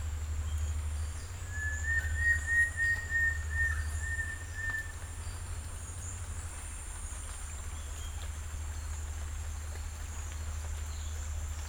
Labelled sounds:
Streak-chested Antpitta (Hylopezus perspicillatus)
- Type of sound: song
- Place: Pipeline Road, Soberania National Park, Panama
- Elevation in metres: 70
- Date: 2017-06-01 07:01
- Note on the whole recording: An unusual song with several nasal elements. By Rio Frijolito